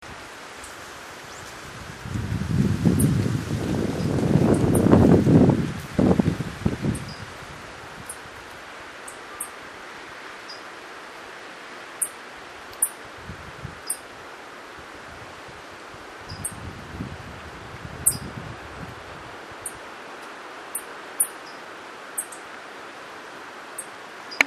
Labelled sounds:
Saffron-billed Sparrow (Arremon flavirostris)
- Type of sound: call
- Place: Porto Estrela, Mato Grosso, Brazil
- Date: 2017-06-20 07:30